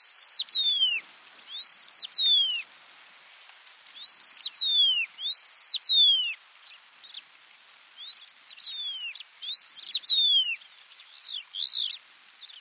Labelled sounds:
Agulhas Long-billed Lark (Certhilauda brevirostris)